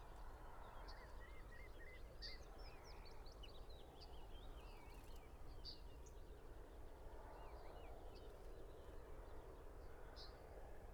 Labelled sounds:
Willow Warbler (Phylloscopus trochilus)
- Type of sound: song